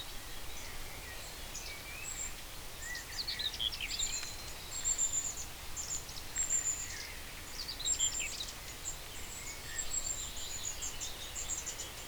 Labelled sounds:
Long-tailed Tit (Aegithalos caudatus)
- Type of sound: call